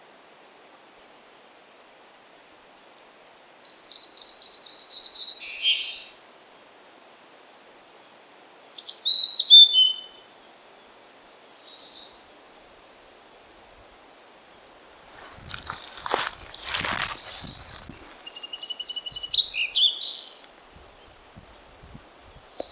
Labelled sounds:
Blue-and-white Flycatcher (Cyanoptila cyanomelana)
- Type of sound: song
- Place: Staraya Kamenka, Lazovskiy rayon, Primorskiy kray, Russian Federation
- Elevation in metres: 360
- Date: 2002-05-18 12:00